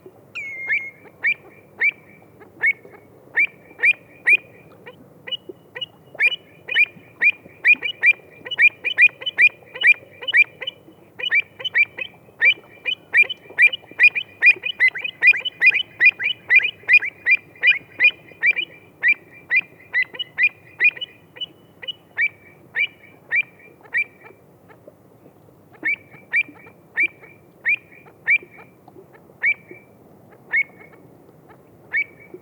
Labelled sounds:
Pied Avocet (Recurvirostra avosetta)
- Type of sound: call